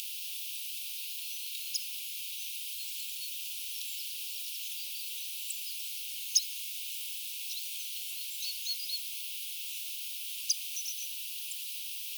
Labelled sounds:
Song Thrush (Turdus philomelos)
- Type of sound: flight call
- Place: Vijfhoek Diemen, Netherlands
- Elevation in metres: 0
- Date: 2019-10-07 08:00